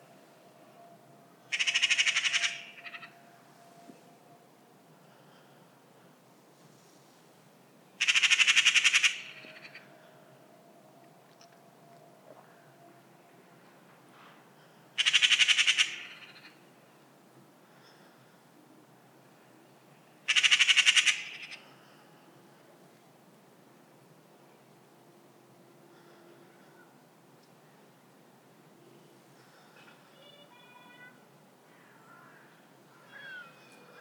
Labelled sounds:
Eurasian Magpie (Pica pica)
- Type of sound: call
- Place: Bobingen / Schwettinger -in Bayern, Germany
- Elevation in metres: 516
- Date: 2022-01-25